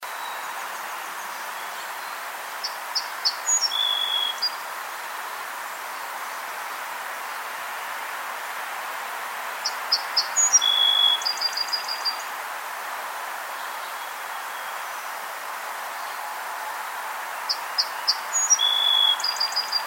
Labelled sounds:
Song Sparrow (Melospiza melodia)
- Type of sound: song
- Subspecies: melodia
- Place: Yard, Croton, New York, United States
- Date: 2013-03-21 8:30